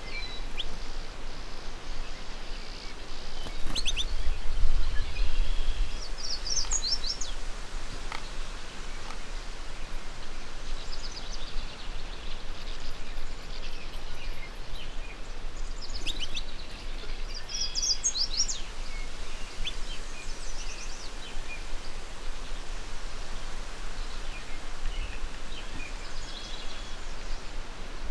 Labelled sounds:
American Goldfinch (Spinus tristis)